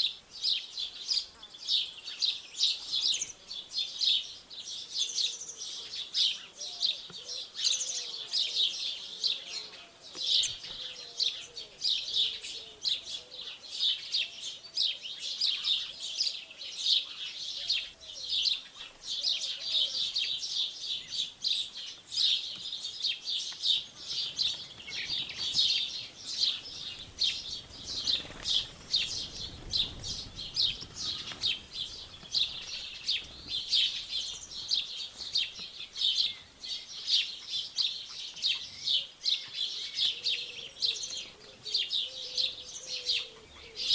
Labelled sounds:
House Sparrow (Passer domesticus)